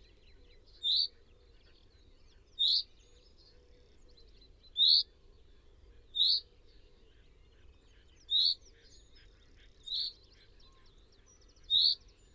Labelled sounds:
Common Chaffinch (Fringilla coelebs)
- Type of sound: call